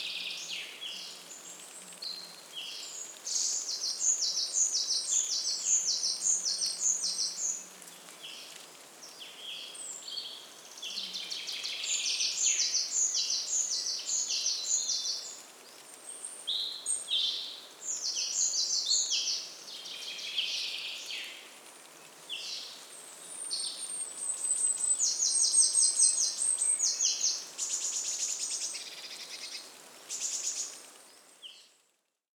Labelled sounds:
Eurasian Blue Tit (Cyanistes caeruleus)
- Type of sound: song